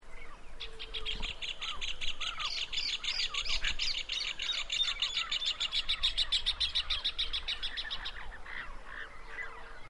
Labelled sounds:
Rufous Hornero (Furnarius rufus)
- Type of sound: song
- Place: Pantanal Wildlife Center, MT, Brazil
- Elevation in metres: 110
- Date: 2011-09-01 06:15
- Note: Typical chorus. Habitat is tropical deciduous woodland in dry season